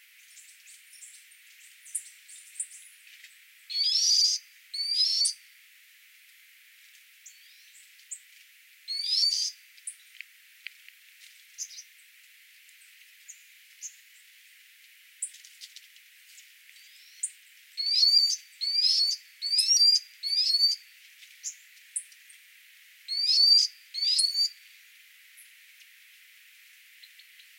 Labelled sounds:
White-banded Tyrannulet (Mecocerculus stictopterus)
- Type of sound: call